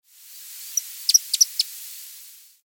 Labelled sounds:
White-crested Tyrannulet (Serpophaga subcristata)
- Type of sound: song
- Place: Brazil SF Paula, Rio Grande Sul, Brazil
- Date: 2007-04-07